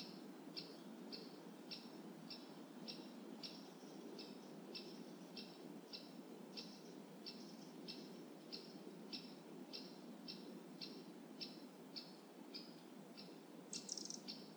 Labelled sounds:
Great Spotted Woodpecker (Dendrocopos major)
- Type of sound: alarm call